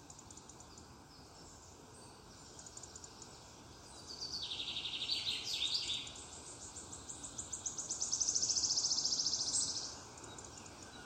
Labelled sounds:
Wood Warbler (Phylloscopus sibilatrix)
- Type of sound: song